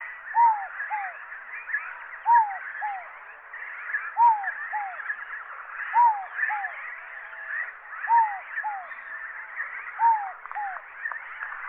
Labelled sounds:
Inca Dove (Columbina inca)
- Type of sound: song
- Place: Benito Juarez Park (near San Pedro Huamelula), San Pedro Huamelula, Oaxaca, Mexico
- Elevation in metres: 80
- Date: 2013-07-31 14:51